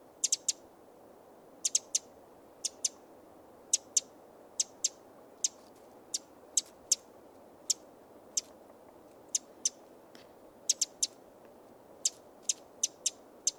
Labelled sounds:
Pacific Wren (Troglodytes pacificus)
- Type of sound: call